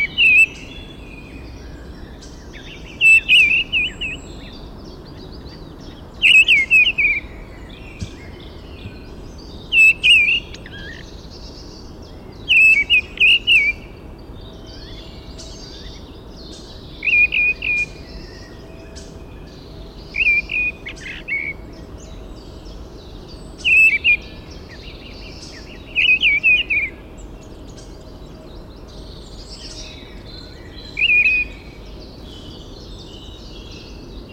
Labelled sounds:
Mistle Thrush (Turdus viscivorus)
- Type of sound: song